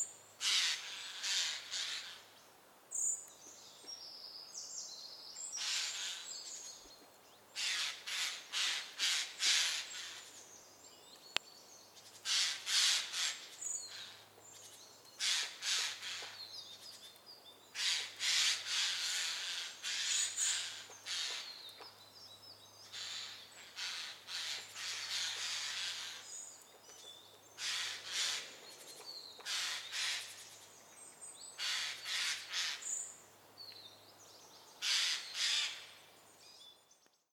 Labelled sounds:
Eurasian Jay (Garrulus glandarius)
- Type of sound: call